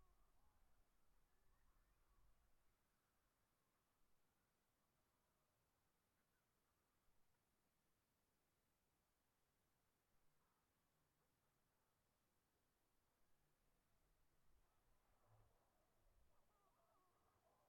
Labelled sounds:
Manx Shearwater (Puffinus puffinus)